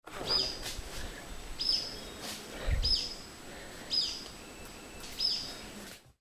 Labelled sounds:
Tawny-throated Leaftosser (Sclerurus mexicanus)
- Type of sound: call
- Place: Montaña La Estrechura o Crudeza, Guata, Olancho, Honduras
- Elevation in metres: 1400
- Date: 2013-05-04 06:30